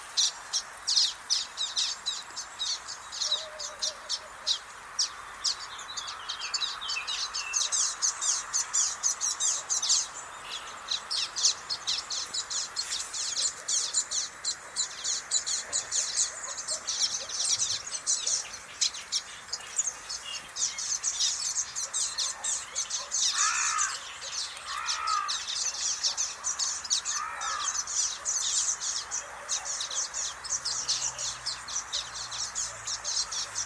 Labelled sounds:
Common Waxbill (Estrilda astrild)
- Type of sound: song, flock
- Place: Caniçal de Lanhelas, Caminha, Viana do Castelo, Portugal
- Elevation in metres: 10
- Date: 2022-06-17 10:49